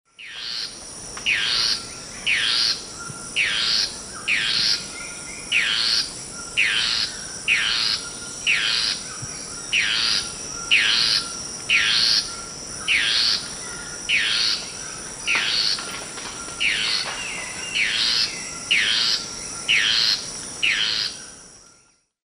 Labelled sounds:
Dusky-throated Antshrike (Thamnomanes ardesiacus)
- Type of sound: alarm call
- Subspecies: ardesiacus
- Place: Sucumbíos: Pañacocha, left (n) bank Río Napo, Ecuador
- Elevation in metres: 230